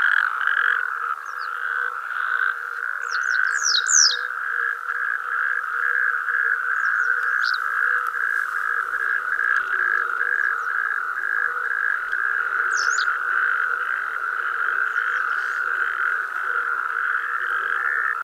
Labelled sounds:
Western Yellow Wagtail (Motacilla flava)
- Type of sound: song and call of aggression